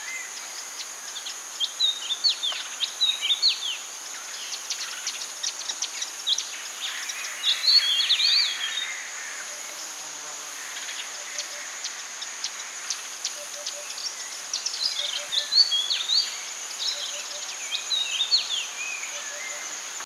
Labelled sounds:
Livingstone's Flycatcher (Erythrocercus livingstonei)
- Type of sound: song